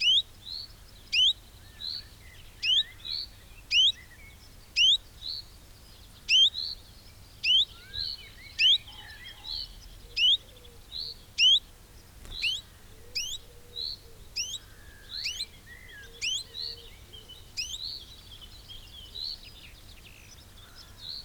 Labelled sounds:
Common Chiffchaff (Phylloscopus collybita)